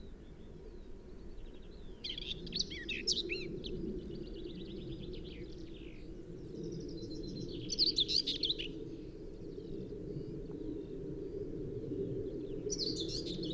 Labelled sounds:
Common Whitethroat (Curruca communis)
- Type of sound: song
- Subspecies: communis
- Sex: male
- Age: adult
- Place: Ryedale District (near West Lutton), North Yorkshire, England, United Kingdom
- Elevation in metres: 90
- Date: 2022-05-11 06:16